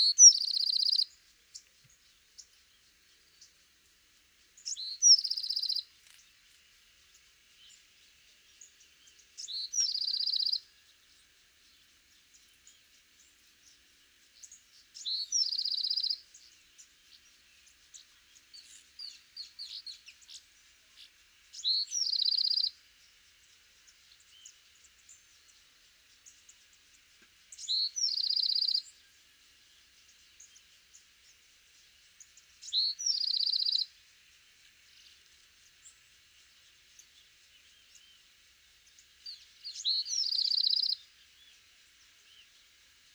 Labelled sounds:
Bewick's Wren (Thryomanes bewickii)
- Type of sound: song